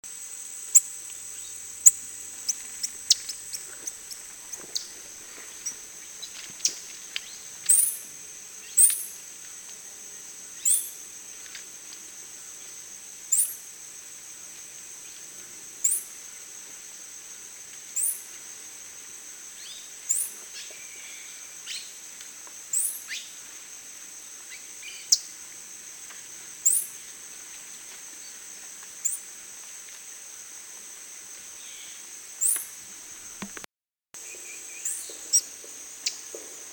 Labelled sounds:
Paradise Tanager (Tangara chilensis)
- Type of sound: call
- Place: Humaitá, AM. Sítio Boa Fé, Brazil
- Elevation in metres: 60
- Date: 2003-03-31 12:06
- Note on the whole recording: terra firme forest - natural calls of two birds